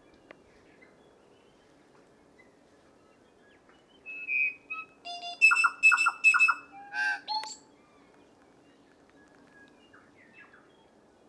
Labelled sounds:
Tui (Prosthemadera novaeseelandiae)
- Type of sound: song